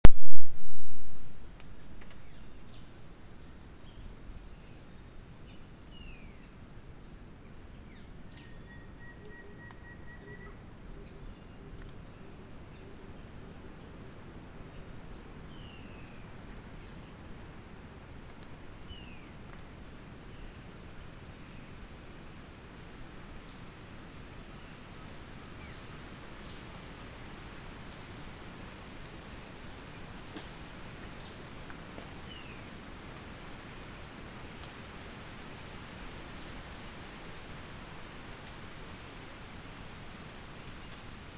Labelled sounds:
Rufous-backed Stipplethroat (Epinecrophylla haematonota)
- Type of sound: song
- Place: CICRA, PE, Peru
- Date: 2007-08-12 08:30
- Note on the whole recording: Habitat: Terra firme. Weather: Warm, overcast, windy. Perch height: 10m. Distance to observer: 10m. Id-ed by: Voice. Sex of main vocalizer: M. Number vocalizing: 1